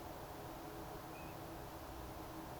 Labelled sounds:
Common Ringed Plover (Charadrius hiaticula)
- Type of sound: nocturnal flight call
- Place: Great Britain (near Ashton-in-Makerfield), Greater Manchester, England, United Kingdom
- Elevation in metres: 50
- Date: 2021-05-09 23:06
- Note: recorded on unattended Olympus LS-P4 in suburban garden